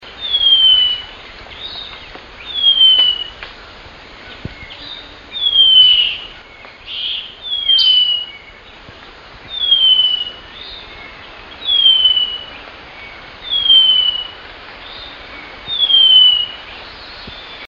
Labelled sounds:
Tawny-crowned Greenlet (Tunchiornis ochraceiceps)
- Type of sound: song
- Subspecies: ferrugineifrons
- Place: Junglaven Lodge, Amazonas, Venezuela
- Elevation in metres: 120
- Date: 2009-03-09